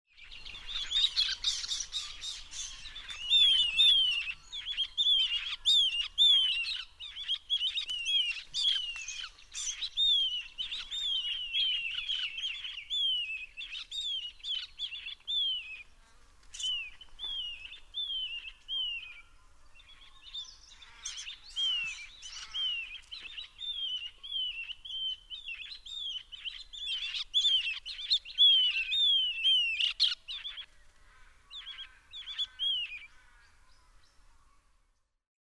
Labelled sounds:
Shining Bronze Cuckoo (Chrysococcyx lucidus)
- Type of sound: call
- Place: Dunach Nature Conservation Reserve, Victoria, Australia
- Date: 2023-10-14 08:00